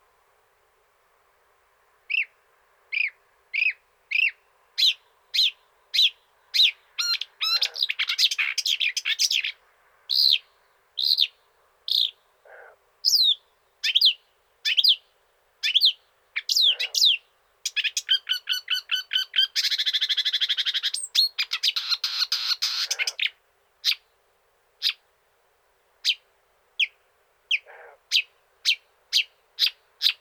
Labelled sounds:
Marsh Warbler (Acrocephalus palustris)
- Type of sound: song